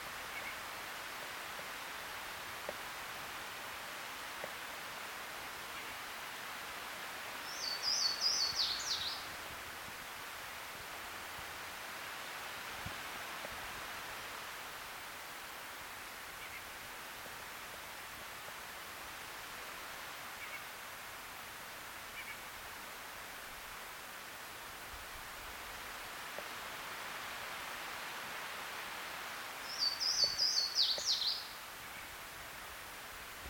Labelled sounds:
Louisiana Waterthrush (Parkesia motacilla)
- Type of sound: song